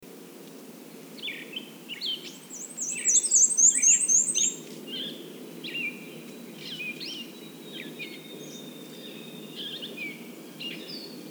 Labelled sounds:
Black-and-white Warbler (Mniotilta varia)
- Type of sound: call, flight call, song
- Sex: male
- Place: Elsen's Hill, DuPage County, Illinois, United States
- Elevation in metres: 240
- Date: 2017-05-08 07:12
- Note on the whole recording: Approximate 35 seconds removed from between the second and third songs. Migrant singing and calling intermittently while foraging. Alternate song given at 02:21, immediately followed by calls, and a flight call at 04:13